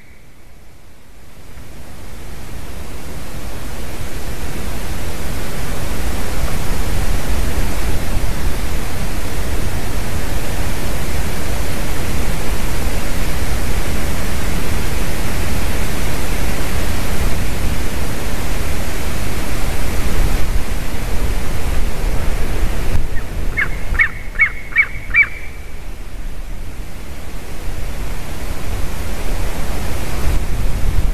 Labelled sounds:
White-tailed Eagle (Haliaeetus albicilla)